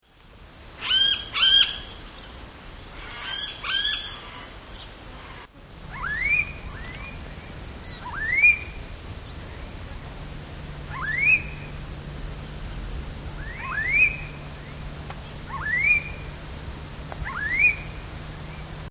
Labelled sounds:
Blue-faced Honeyeater (Entomyzon cyanotis)
- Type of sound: call
- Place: Bukbukluk, Kakadu NP, NT, Australia
- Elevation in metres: 188
- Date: 1990-07-22 11:00
- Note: 2 types of call, 2 cuts from consecutive sequence